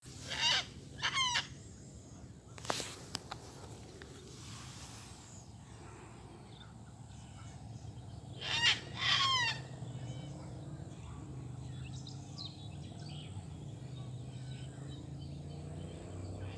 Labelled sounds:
Sulphur-crested Cockatoo (Cacatua galerita)
- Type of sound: call
- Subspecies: fitzroyi
- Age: adult
- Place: Muirhead, City of Darwin, Northern Territory, Australia
- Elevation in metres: 20
- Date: 2022-08-15 07:16
- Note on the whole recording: single individual vocalising while feeding (can hear sounds of chewing into wood for some prey item); ass bird was feeding alone, not sure of reason for vocalisation; some long patches of silence; flight calls at end as bird left